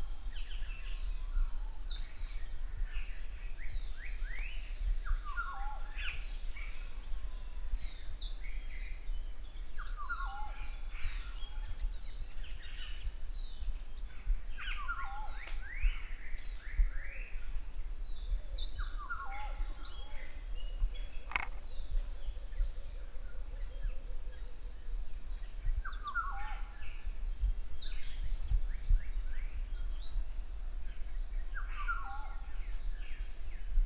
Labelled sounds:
Rote Leaf Warbler (Phylloscopus rotiensis)
- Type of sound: song